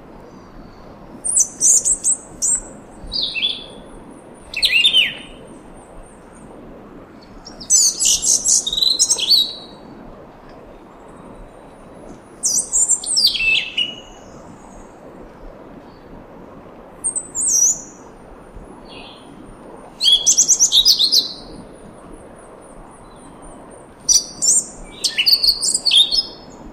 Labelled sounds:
Pale-eyed Thrush (Turdus leucops)
- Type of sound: song
- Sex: male
- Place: La Sofia road, Sucumbios, Ecuador
- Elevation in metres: 2200
- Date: 2014-03-23 08:00
- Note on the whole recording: Background noise filtered